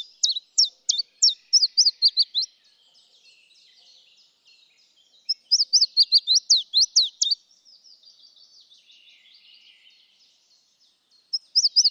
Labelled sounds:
Common Chiffchaff (Phylloscopus collybita)